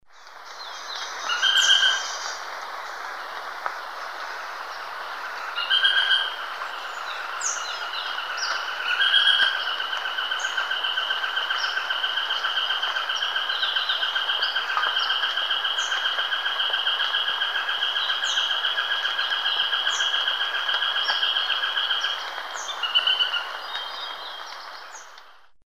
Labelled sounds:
Narino Tapaculo (Scytalopus vicinior)
- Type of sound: call, song
- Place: Nariño: La Planada, Colombia
- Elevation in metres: 1850